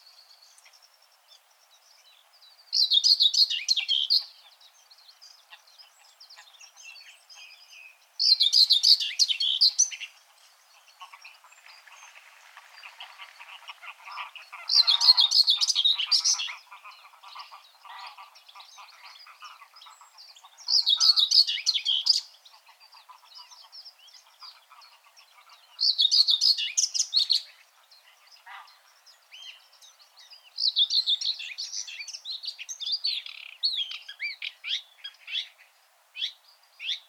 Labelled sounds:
Common Whitethroat (Curruca communis)